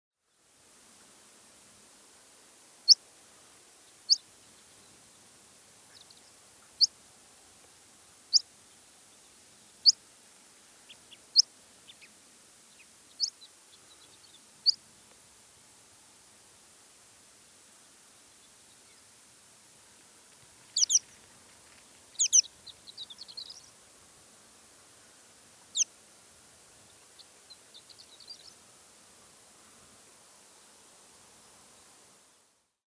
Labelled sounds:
Buff-bellied Pipit (Anthus rubescens)
- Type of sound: call
- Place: Beartooth Pass area, Park County, Wyoming, United States
- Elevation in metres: 3200
- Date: 2015-06-03 09:12
- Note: above treeline in alpine tundra